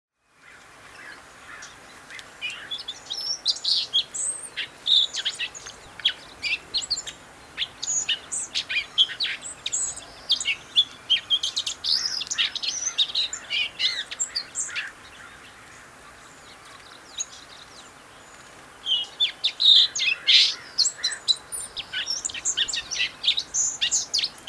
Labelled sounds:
Song Sparrow (Melospiza melodia)
- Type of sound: song
- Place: Rice Canyon, Chula Vista, San Diego County, California, United States
- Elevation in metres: 90
- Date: 2019-06-19 09:24
- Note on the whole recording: plastic song, immature bird